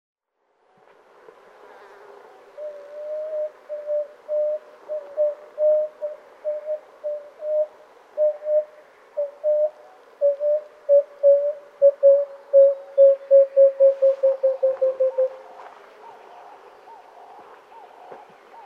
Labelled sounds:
Emerald-spotted Wood Dove (Turtur chalcospilos)
- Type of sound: song
- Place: Sof Omar, Ethiopia
- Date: 2015-12-11 9:30